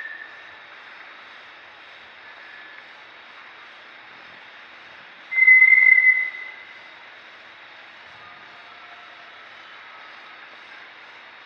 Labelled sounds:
Little Tinamou (Crypturellus soui)
- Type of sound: call